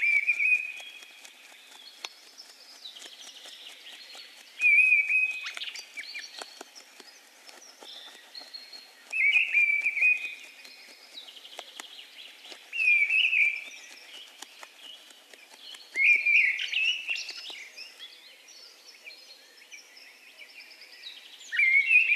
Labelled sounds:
Mistle Thrush (Turdus viscivorus)
- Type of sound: song